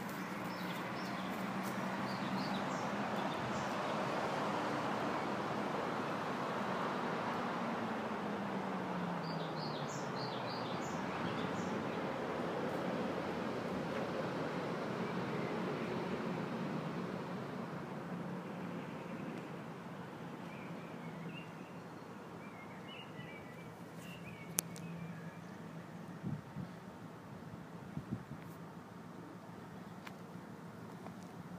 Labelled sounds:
European Pied Flycatcher (Ficedula hypoleuca)
- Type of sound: song